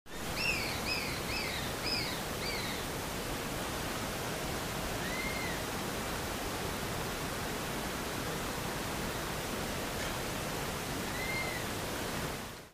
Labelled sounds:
Dusky-capped Flycatcher (Myiarchus tuberculifer)
- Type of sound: call
- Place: Lamanai Outpost Lodge, Belize
- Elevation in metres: 20
- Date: 2011-03-29